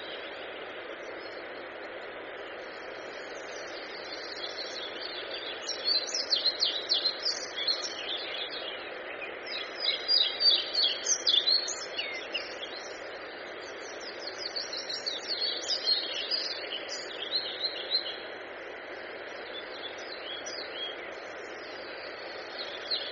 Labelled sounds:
European Pied Flycatcher (Ficedula hypoleuca)
- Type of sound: song